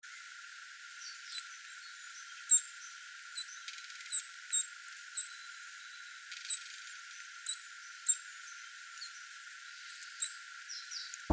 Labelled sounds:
Eurasian Nuthatch (Sitta europaea)
- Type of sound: call
- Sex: female
- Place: Cheboksary, gorod Cheboksary, Республика Чувашская - Чувашия, Russian Federation
- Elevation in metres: 190
- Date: 2014-03-24 15:30